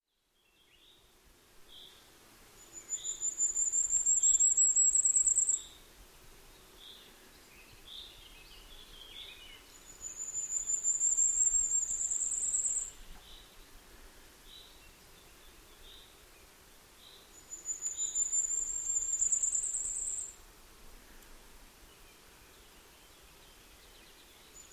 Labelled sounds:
Common Firecrest (Regulus ignicapilla)
- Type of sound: song
- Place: Chartreuse mountains, France
- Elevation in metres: 1700
- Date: 2001-06-20 09:00